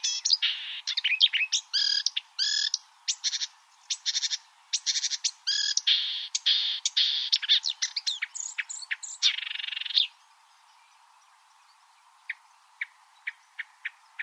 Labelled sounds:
Marsh Warbler (Acrocephalus palustris)
- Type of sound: song